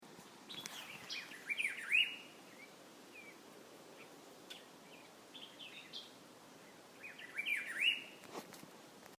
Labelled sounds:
Rufous-browed Peppershrike (Cyclarhis gujanensis)
- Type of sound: song
- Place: Quintana Roo, Mexico
- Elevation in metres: 10
- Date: 2014-02-17 10:30